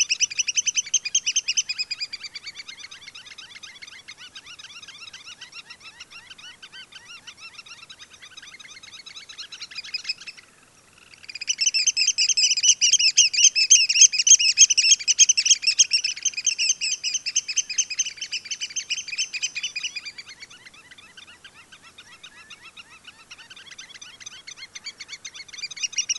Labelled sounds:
Eurasian Oystercatcher (Haematopus ostralegus)
- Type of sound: flight call